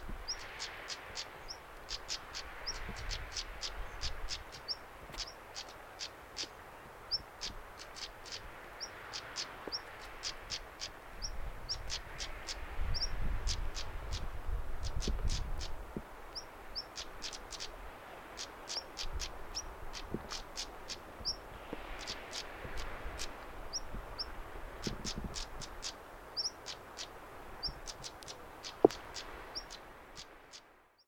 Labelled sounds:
European Stonechat (Saxicola rubicola)